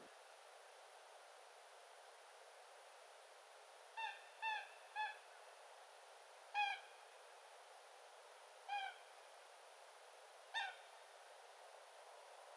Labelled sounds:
Eurasian Coot (Fulica atra)
- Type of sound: flight call
- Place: Arnhem, Arnhem, Gelderland, Netherlands
- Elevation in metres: 10
- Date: 2015-02-17 04:30
- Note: Several birds always present in nearby canal